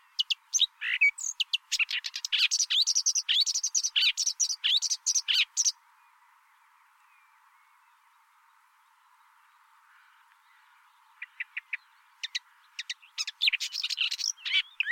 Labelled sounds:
Marsh Warbler (Acrocephalus palustris)
- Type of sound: song